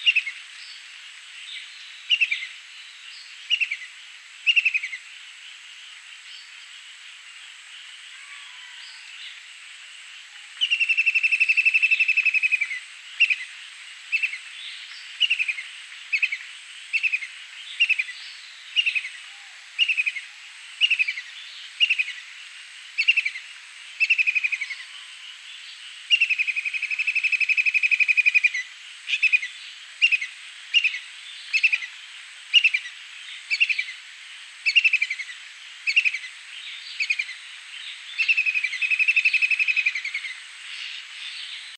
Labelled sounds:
White-throated Kingfisher (Halcyon smyrnensis)